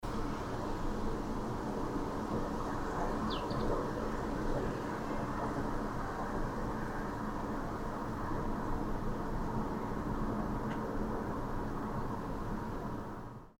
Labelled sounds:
Lapland Longspur (Calcarius lapponicus)
- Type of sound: nocturnal flight call
- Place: Pihlajamäki, Helsinki, Uusimaa, Finland
- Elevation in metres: 40
- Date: 2021-09-04 23:17